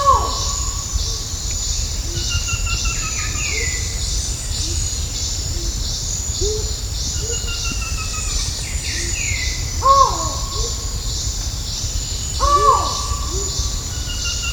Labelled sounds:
Collared Forest Falcon (Micrastur semitorquatus)
- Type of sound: dawn song